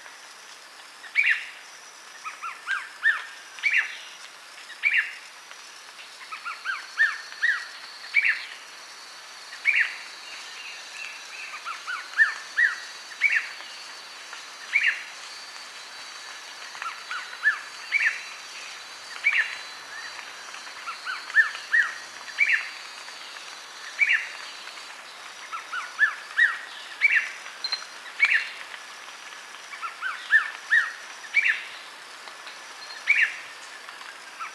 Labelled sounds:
Greyish Mourner (Rhytipterna simplex)
- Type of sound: dawn song